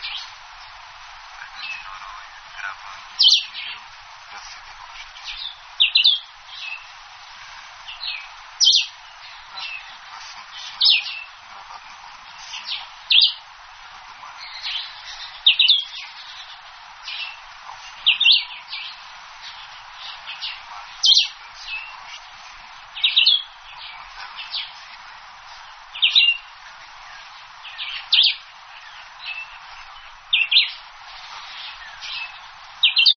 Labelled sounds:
Noronha Vireo (Vireo gracilirostris)
- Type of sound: song